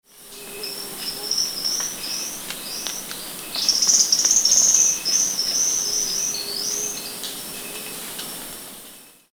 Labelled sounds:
White-winged Cotinga (Xipholena atropurpurea)
- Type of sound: som mecânico
- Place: ESEC de Murici, Murici-AL, Alagoas, Brazil
- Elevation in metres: 580
- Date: 2017-06-14 10:45